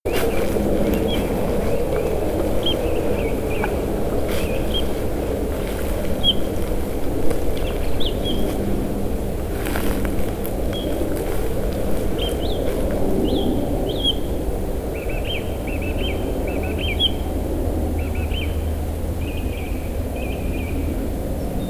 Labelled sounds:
Eurasian Bullfinch (Pyrrhula pyrrhula)
- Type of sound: call
- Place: kavel VI, Meijendel, Wassenaar, Zuid-Holland, Netherlands
- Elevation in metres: 0
- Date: 2016-03-13 11:00
- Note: A single female up in a bush. Habitat open oak woodland in the dunes